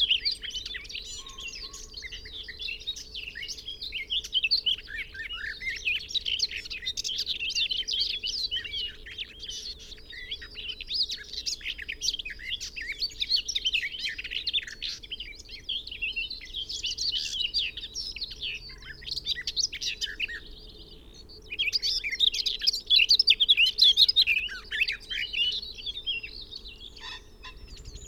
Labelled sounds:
Garden Warbler (Sylvia borin)
- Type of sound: song